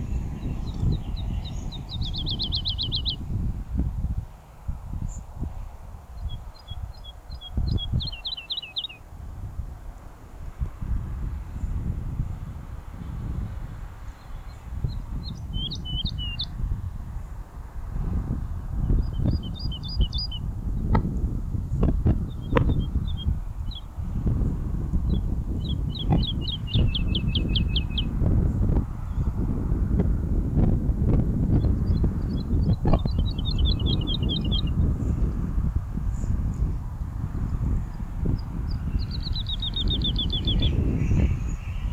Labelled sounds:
Woodlark (Lullula arborea)
- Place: O Salnés (near A Lanzada), Pontevedra, Galicia, Spain
- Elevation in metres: 0
- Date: 2022-10-02 09:00